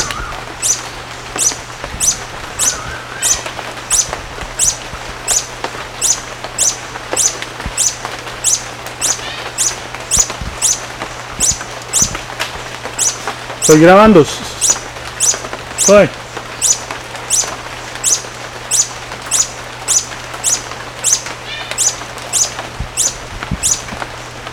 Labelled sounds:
Long-billed Hermit (Phaethornis longirostris)